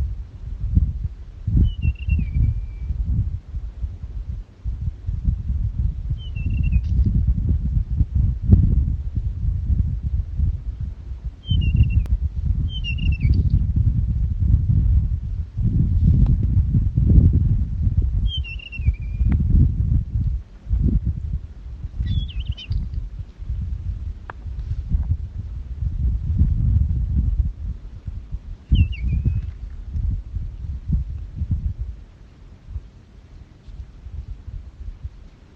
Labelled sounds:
Desert Wheatear (Oenanthe deserti)
- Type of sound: song